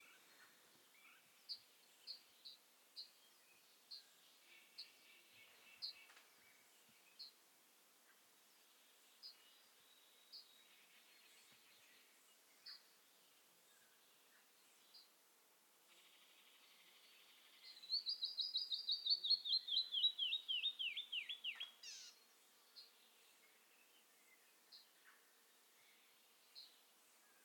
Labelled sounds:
Canyon Wren (Catherpes mexicanus)
- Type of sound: call, song
- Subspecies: conspersus
- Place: Bill Williams River NWR, Arizona, United States
- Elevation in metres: 150
- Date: 2014-04-21 06:20